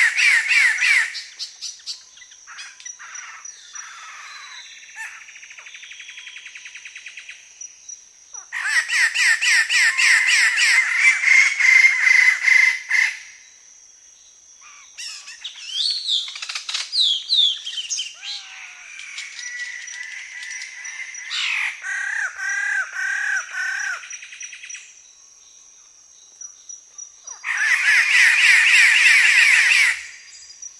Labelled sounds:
Standardwing (Semioptera wallacii)